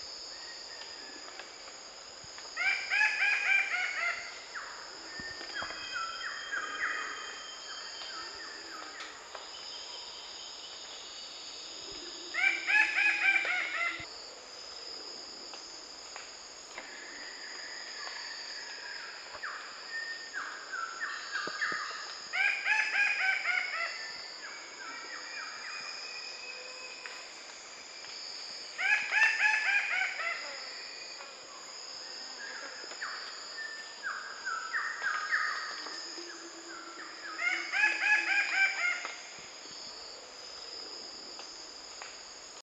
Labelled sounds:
Sombre Kingfisher (Todiramphus funebris)
- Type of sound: song